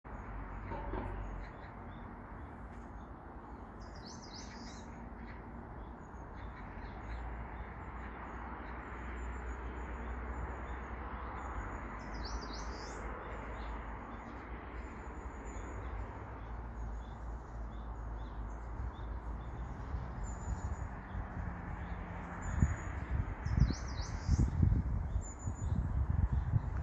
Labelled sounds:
Eastern Crowned Warbler (Phylloscopus coronatus)
- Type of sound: song
- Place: Yeongi-gun, Chungcheongnam-do, South Korea
- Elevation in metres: 50
- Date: 2021-04-17 11:30